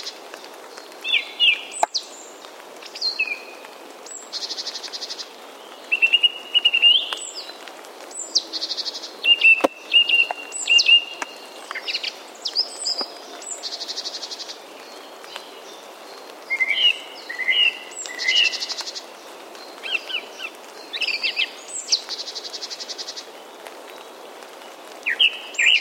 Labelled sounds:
Song Thrush (Turdus philomelos)
- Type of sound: song